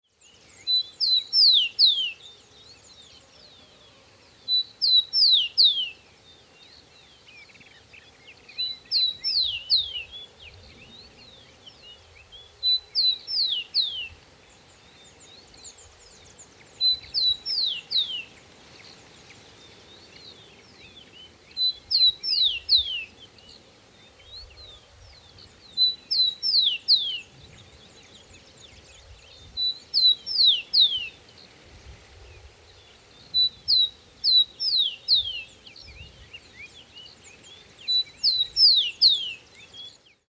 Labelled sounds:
Rufous-collared Sparrow (Zonotrichia capensis)
- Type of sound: song
- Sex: male
- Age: adult
- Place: Campo Formoso, Bahia, Brazil
- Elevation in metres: 1000
- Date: 2021-03-02 05:30